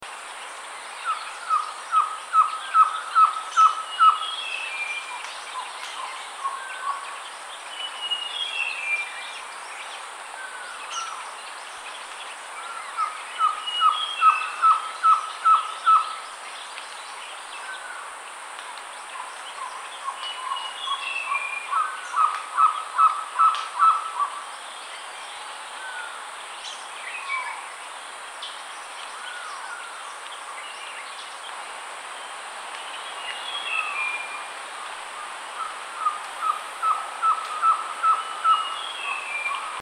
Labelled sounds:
Bar-tailed Trogon (Apaloderma vittatum)
- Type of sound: song
- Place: Chowo Forest patch, Nyika NP, Malawi
- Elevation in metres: 2200
- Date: 2015-12-02 09:52